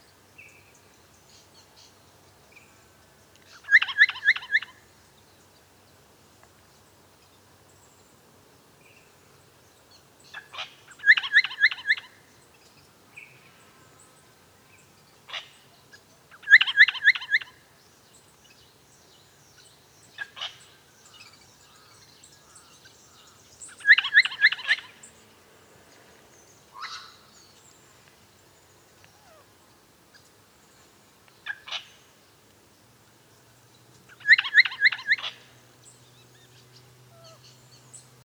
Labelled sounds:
Green Rosella (Platycercus caledonicus)